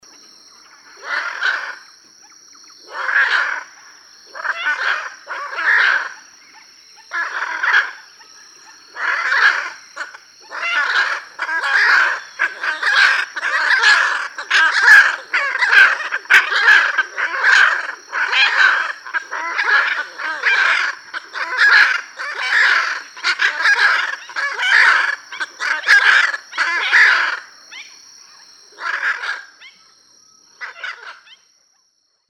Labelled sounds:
Hyacinth Macaw (Anodorhynchus hyacinthinus)
- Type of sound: call
- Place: Aquidauana, MS. Fazenda Aguapé, Brazil
- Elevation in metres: 128
- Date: 2004-07-16 06:22
- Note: Rough pasture beside gallery forest. Two birds